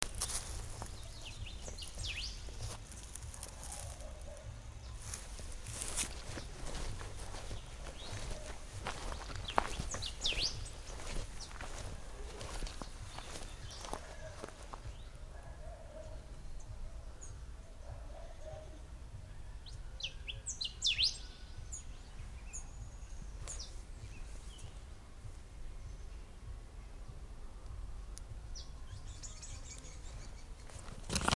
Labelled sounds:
Golden-billed Saltator (Saltator aurantiirostris)
- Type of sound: call, song
- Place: Urubamba, Cuzco, Peru
- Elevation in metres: 2885